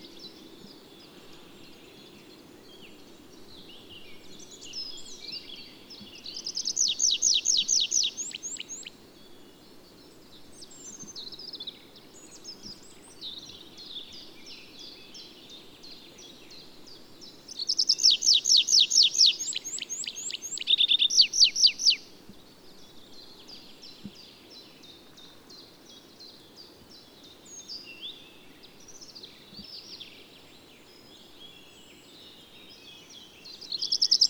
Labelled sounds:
Tree Pipit (Anthus trivialis)
- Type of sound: song